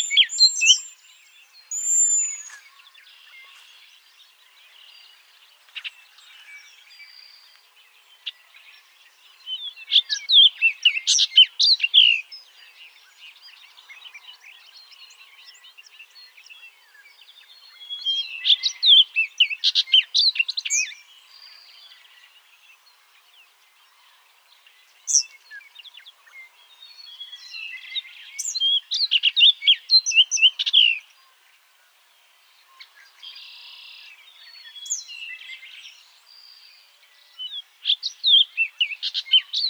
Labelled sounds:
Baltimore Oriole (Icterus galbula)
- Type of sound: song
- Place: Bowdoin National Wildlife Refuge, Phillips Co., Montana, United States
- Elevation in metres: 600
- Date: 2014-06-06 05:14
- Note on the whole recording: song of one-year-old male; second recording of it